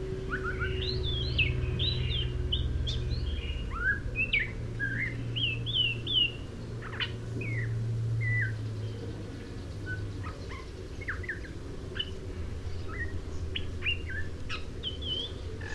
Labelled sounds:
Spotted Palm Thrush (Cichladusa guttata)